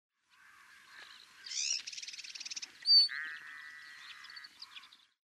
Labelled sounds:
Pale-crowned Cisticola (Cisticola cinnamomeus)
- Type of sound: call
- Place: Wakkerstroom area, Kwazulu-Natal, South Africa
- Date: 2014-11-06 07:00